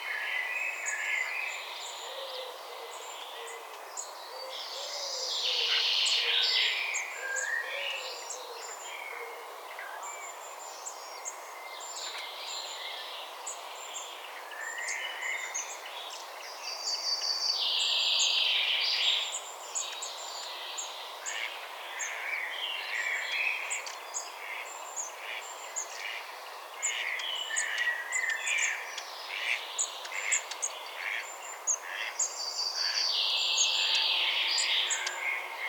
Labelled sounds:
Long-tailed Tit (Aegithalos caudatus)
- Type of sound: call